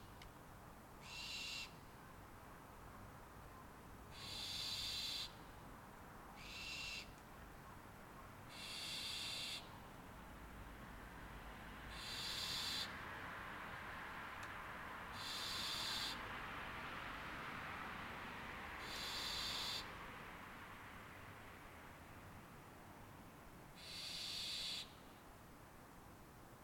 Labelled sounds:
Western Barn Owl (Tyto alba)